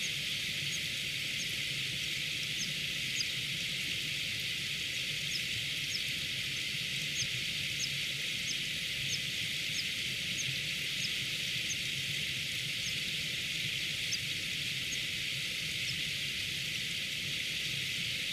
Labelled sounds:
White-throated Dipper (Cinclus cinclus)